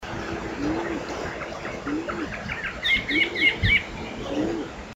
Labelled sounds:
Great Thrush (Turdus fuscater)
- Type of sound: call
- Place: El Porongo - RVS Laquipampa, Peru
- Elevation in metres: 2100
- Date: 2010-11-12 6:30